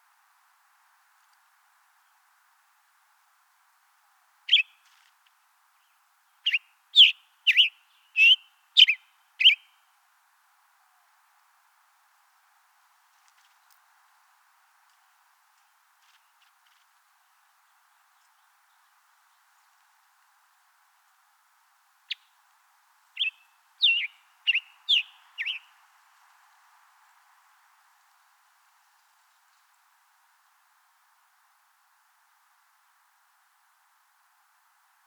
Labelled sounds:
Hepatic Tanager (Piranga hepatica)
- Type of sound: song